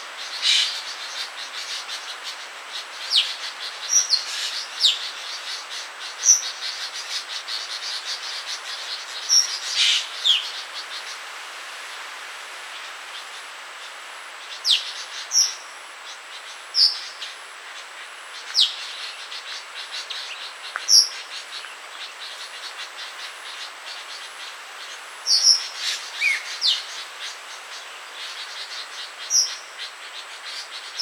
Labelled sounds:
Hair-crested Drongo (Dicrurus hottentottus)
- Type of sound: song